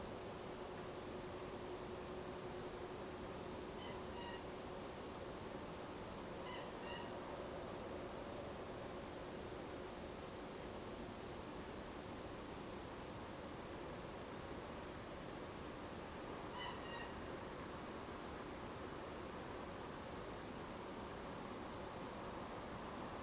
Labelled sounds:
Eurasian Coot (Fulica atra)
- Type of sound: nocturnal flight call
- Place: Nijmegen, Nijmegen, Gelderland, Netherlands
- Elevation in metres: 10
- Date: 2023-04-03 04:30